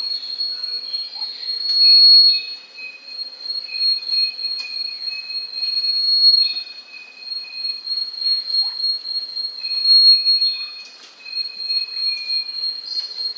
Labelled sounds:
Fernwren (Oreoscopus gutturalis)
- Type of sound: song